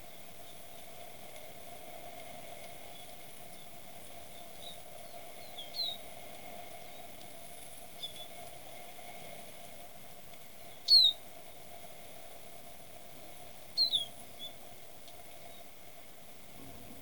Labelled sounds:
Eurasian Siskin (Spinus spinus)
- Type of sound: call
- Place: Inishbofin, Galway, Ireland
- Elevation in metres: 10
- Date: 2023-10-10 19:00